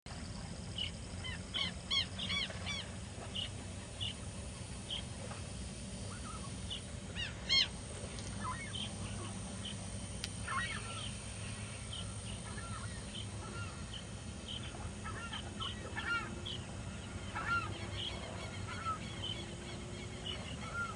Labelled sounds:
Pectoral Sandpiper (Calidris melanotos)
- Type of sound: flight call
- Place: Maldonado, Uruguay
- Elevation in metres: 00
- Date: 2007-02-22 11:15